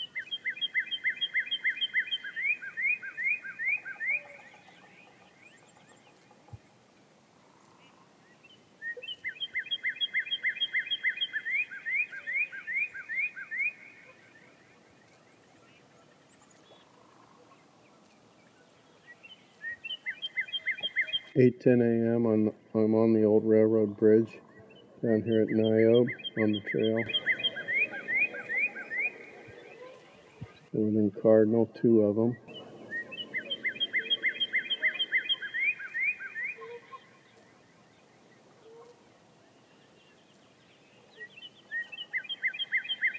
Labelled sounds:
Northern Cardinal (Cardinalis cardinalis)
- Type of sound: song